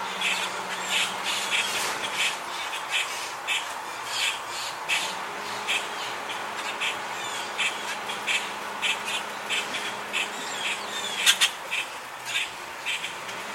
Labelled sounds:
Common Grackle (Quiscalus quiscula)
- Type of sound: flight call